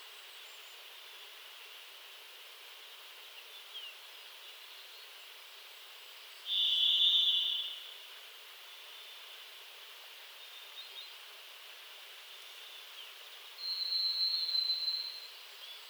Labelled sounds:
Varied Thrush (Ixoreus naevius)
- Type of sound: song